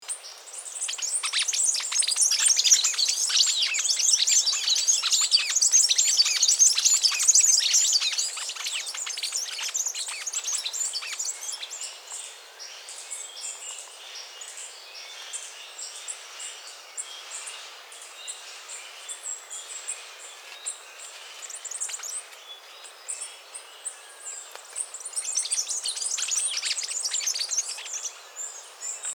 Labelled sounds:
Yellow-thighed Brushfinch (Atlapetes tibialis)
- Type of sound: call
- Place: Sendero Los Quetzales, Chiriqui Province, Panama
- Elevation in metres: 2350
- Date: 2009-03-22 07:50
- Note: these long chattery calls given when members of the small flock flew into the same area of the vegetations they were in